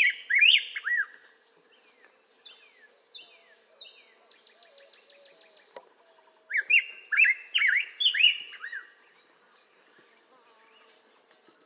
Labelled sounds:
Yellow Grosbeak (Pheucticus chrysopeplus)